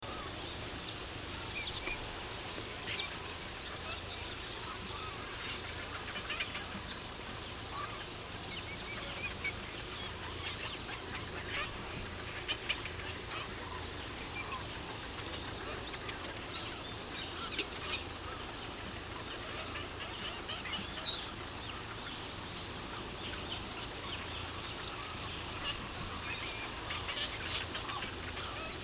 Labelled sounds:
Chinese Penduline Tit (Remiz consobrinus)
- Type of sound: call
- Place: Arasaki Crane Center, Kagoshima Prefecture, Japan
- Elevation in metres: 0
- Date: 2013-12-21 09:30
- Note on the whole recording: natural vocalizations; calls from a male bird that was part of a flock of 20 or so individuals, moving through a large bed of phragmites. Most of the birds were skulking out of sight in the reeds, but the bird calling was perched up more prominently